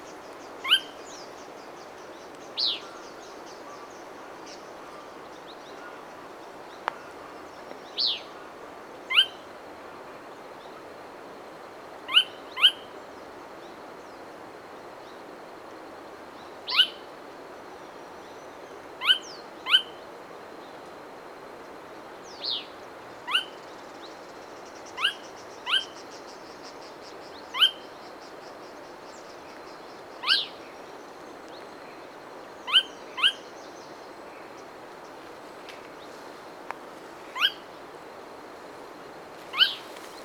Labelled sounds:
Blackish Tapaculo (Scytalopus latrans)
- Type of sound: call